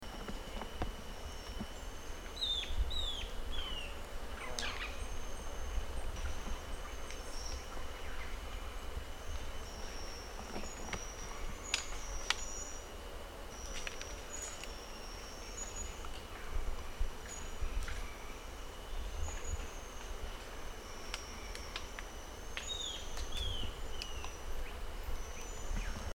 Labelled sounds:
Dusky-capped Woodcreeper (Lepidocolaptes fuscicapillus)
- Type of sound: call
- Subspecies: fuscicapillus
- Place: Pousada Jardim da Amazônia, Brazil
- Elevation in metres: 300
- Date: 2018-07-04 07:00